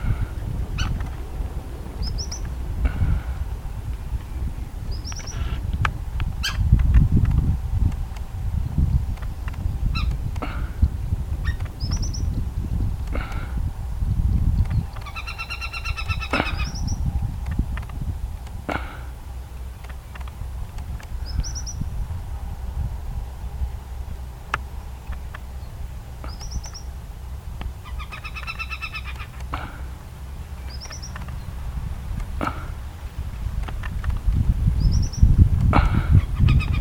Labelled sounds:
Aplomado Falcon (Falco femoralis)
- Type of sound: song